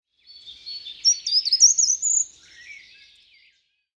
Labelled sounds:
Short-toed Treecreeper (Certhia brachydactyla)
- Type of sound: song
- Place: Kvasovo, Berehivs'kyi district, Zakarpattia Oblast, Ukraine
- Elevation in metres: 120
- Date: 2023-04-28 09:20